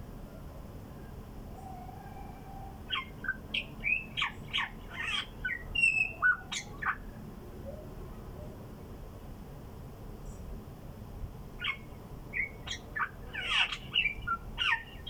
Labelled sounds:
Greater Blue-eared Starling (Lamprotornis chalybaeus)
- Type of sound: song